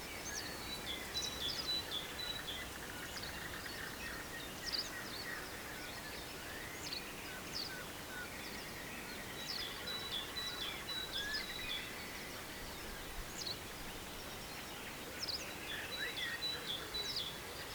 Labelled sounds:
Great Tit (Parus major)
- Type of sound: song